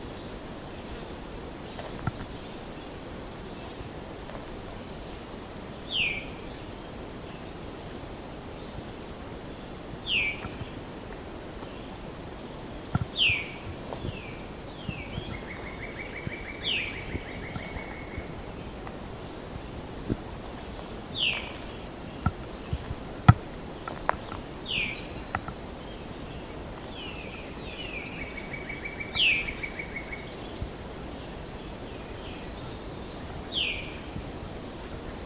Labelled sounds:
Veery (Catharus fuscescens)
- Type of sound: call